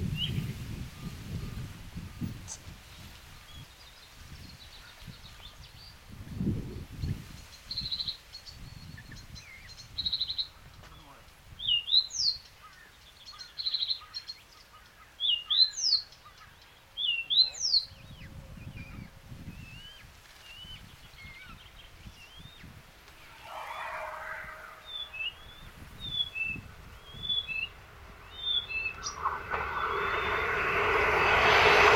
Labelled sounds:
Blyth's Reed Warbler (Acrocephalus dumetorum)